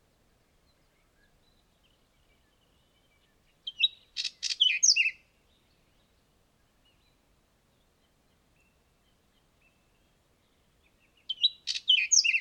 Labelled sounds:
Whinchat (Saxicola rubetra)
- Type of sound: song